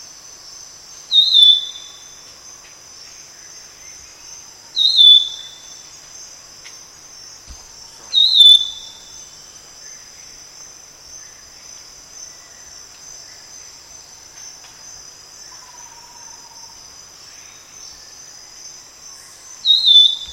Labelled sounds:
Bornean Black-capped Babbler (Pellorneum capistratoides)
- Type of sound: song
- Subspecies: morrelli
- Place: Tabin Wildlife Preserve, Lahad Datu, Sabah, Malaysia
- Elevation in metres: 280
- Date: 2013-08-24 07:00